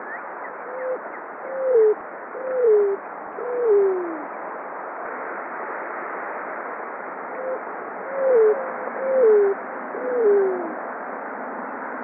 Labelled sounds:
Greater Roadrunner (Geococcyx californianus)
- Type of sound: song
- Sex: male
- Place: Leona River Road, Dilley, Frio, Texas, United States
- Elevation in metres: 180
- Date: 2012-03-16 12:04
- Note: Removed frequencies above 2.5K and below 0.3K to bring out call. Removed ~30 seconds of silence between calls